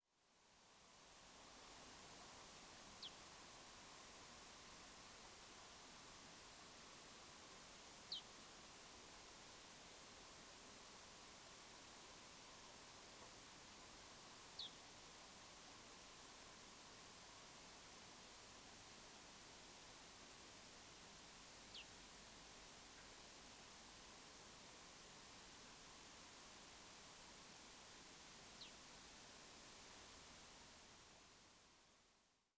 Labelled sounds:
Lapland Longspur (Calcarius lapponicus)
- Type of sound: nocturnal flight call
- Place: Hällögern; Västerbotten, Sweden
- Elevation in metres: 0
- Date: 2023-09-07 03:00